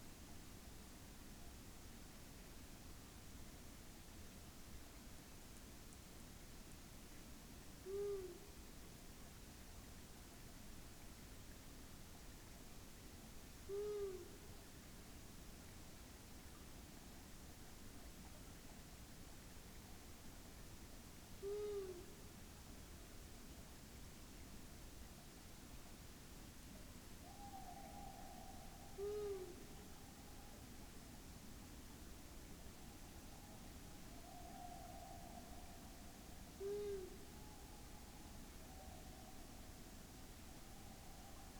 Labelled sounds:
Long-eared Owl (Asio otus)